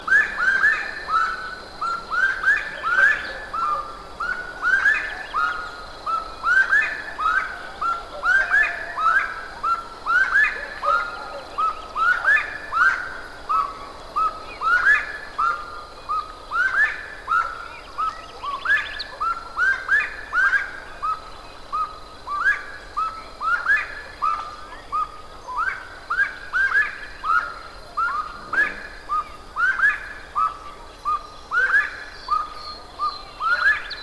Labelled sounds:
Slaty-breasted Wood Rail (Aramides saracura)
- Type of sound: ID certainty 100%. (Archiv. tape 336 side A track 18 seq. B)